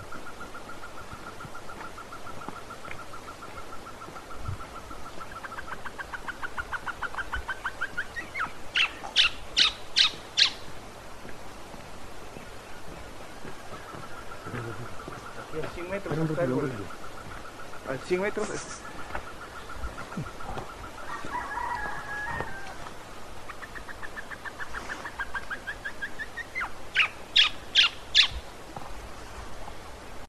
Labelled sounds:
Pacific Pygmy Owl (Glaucidium peruanum)